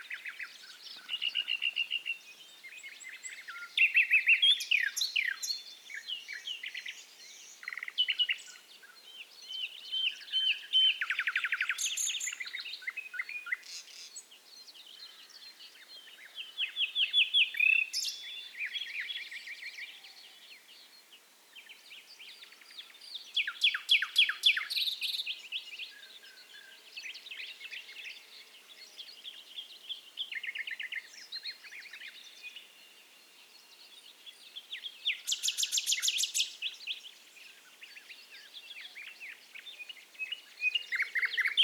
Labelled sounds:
Common Nightingale (Luscinia megarhynchos)
- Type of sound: song